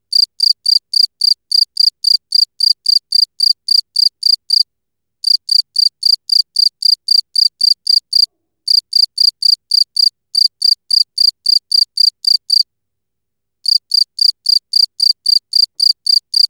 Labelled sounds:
Field Cricket (Gryllus campestris)
- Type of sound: calling song